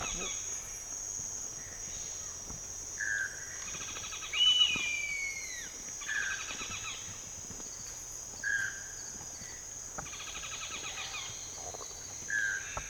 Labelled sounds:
Grey-lined Hawk (Buteo nitidus)
- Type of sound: song
- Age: adult
- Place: Baures (near El Cafetal), Itenez, Beni Department, Bolivia
- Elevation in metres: 180
- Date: 2021-05-09 17:33
- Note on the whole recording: clearing on the edge of tierra firme. I am not sure whether it is a Grey-lined Hawk because we did not see it